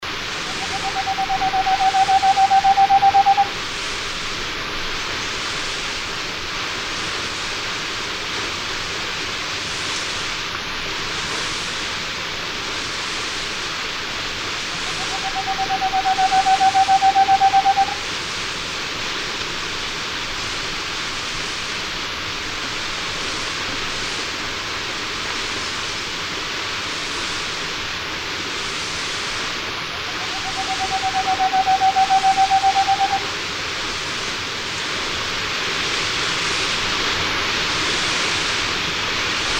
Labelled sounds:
Moustached Antpitta (Grallaria alleni)
- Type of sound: song
- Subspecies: andaquiensis
- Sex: male
- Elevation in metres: 2150
- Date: 1992-10-09